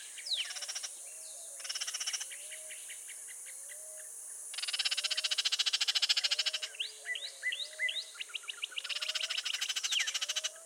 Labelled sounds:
Streak-backed Oriole (Icterus pustulatus)
- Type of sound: call